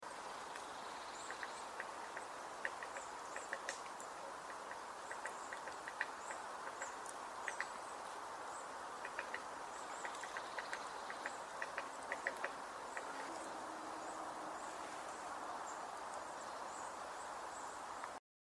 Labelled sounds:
Great Spotted Woodpecker (Dendrocopos major)
- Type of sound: pecking sound
- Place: Heiligenberg (Heidelberg), Karlsruhe, Baden-Württemberg, Germany
- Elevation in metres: 440
- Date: 2018-12-27 12:09